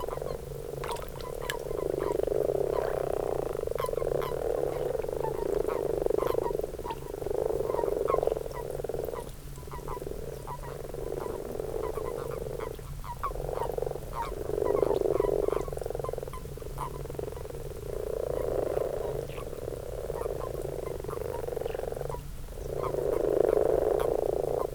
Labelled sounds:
Common Frog (Rana temporaria)
- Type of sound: advertisement call